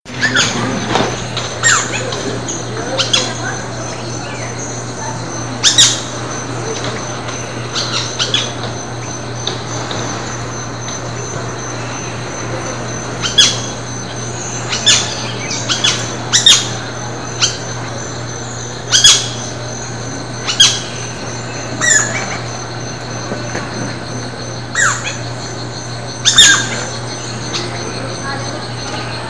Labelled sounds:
Chestnut-colored Woodpecker (Celeus castaneus)
- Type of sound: call, song
- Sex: female, male
- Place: La Selva Biological Station, Costa Rica
- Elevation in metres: 60
- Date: 2017-11-12 07:00
- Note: 4 individuos interactuando en algún tipo de cortejo